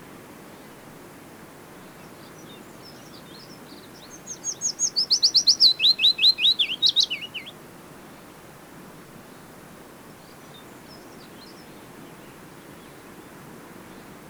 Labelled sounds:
Willow Warbler (Phylloscopus trochilus)
- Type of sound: song